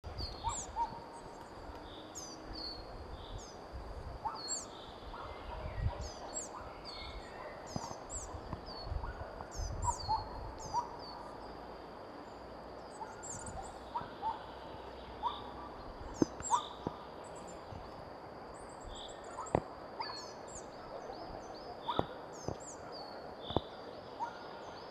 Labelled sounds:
Coal Tit (Periparus ater)
- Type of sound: call
- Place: Yaremchans'ka city council (near Vorokhta), Ivano-Frankivs'ka oblast, Ukraine
- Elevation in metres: 900
- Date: 2017-06-23 18:00